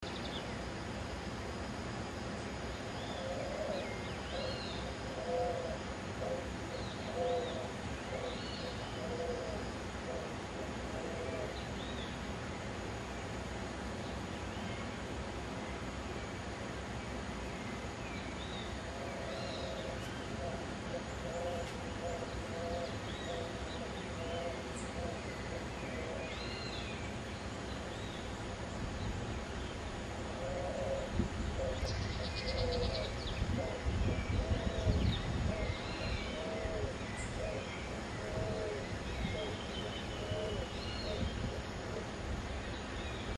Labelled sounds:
Spot-winged Pigeon (Patagioenas maculosa)
- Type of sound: song
- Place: Minas, Uruguay
- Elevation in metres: 00
- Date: 2006-10-30 19:50